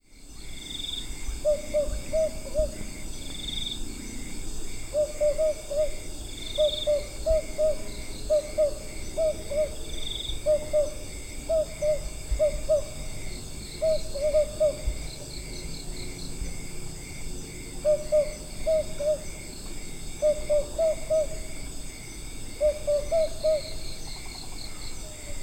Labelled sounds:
Timor Boobook (Ninox fusca)
- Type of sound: song
- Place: Camplong Forest Patch, West Timor, Indonesia
- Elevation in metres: 240
- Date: 2016-10-09 21:00
- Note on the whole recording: "Timor Boobook" or 'Streaked Boobook"